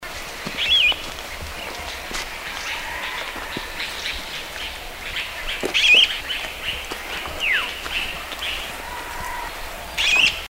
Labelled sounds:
Large Cuckooshrike (Coracina macei)
- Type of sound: song
- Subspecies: nipalensis
- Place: Tea plantation, Golaghat, Assam, India
- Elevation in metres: 80
- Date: 2012-11-24 15:30